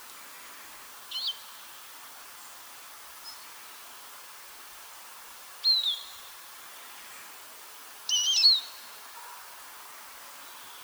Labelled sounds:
Eurasian Siskin (Spinus spinus)
- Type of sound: aberrant